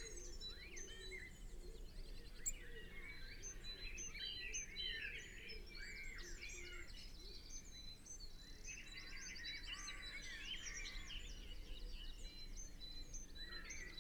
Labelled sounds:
Eurasian Blue Tit (Cyanistes caeruleus)
- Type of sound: song